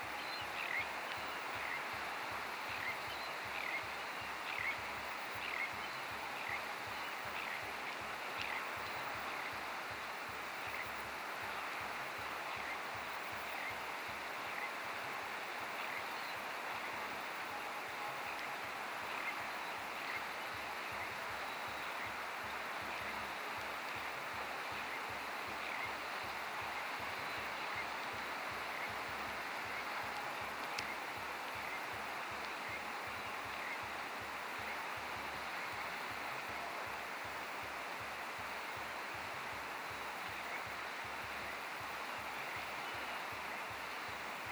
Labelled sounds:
Sandwich Tern (Thalasseus sandvicensis)